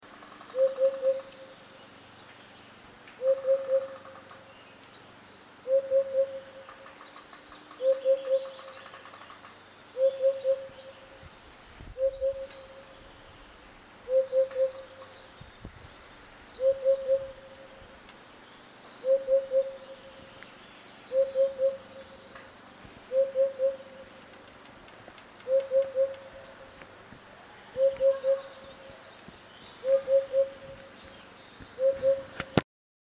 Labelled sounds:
Eurasian Hoopoe (Upupa epops)
- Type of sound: song
- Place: Kamińsko, kłobucki, śląskie, Poland
- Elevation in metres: 260
- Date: 2014-06-07 15:30